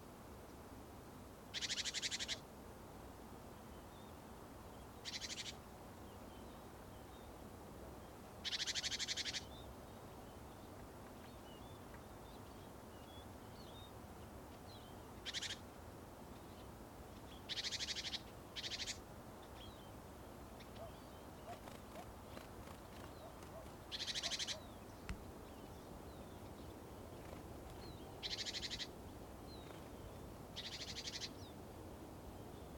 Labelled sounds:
Great Tit (Parus major)
- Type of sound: call